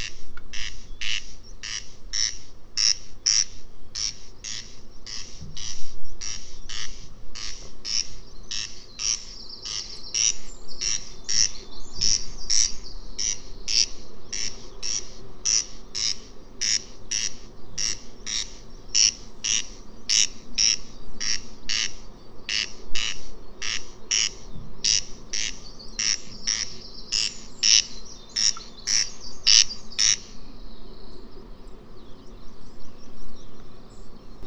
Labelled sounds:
Corn Crake (Crex crex)
- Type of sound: song